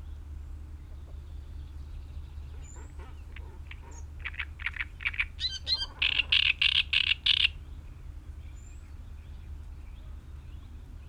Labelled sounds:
Great Reed Warbler (Acrocephalus arundinaceus)
- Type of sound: song